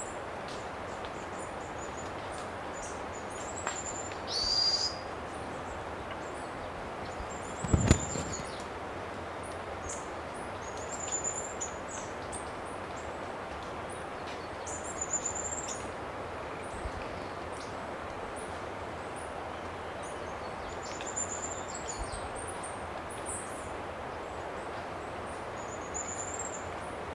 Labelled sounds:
White-banded Tyrannulet (Mecocerculus stictopterus)
- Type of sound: song